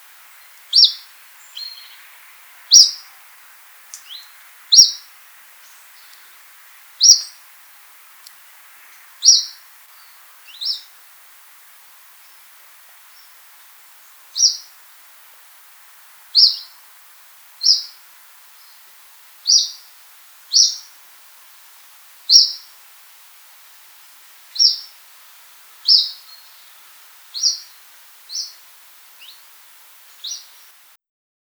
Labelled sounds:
Common Chiffchaff (Phylloscopus collybita)
- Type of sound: call
- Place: Kiesgrube Thaining (near Vilgertshofen), Landsberg/L., Oberbayern, Bayern, Germany
- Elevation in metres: 700
- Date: 2023-09-05 07:08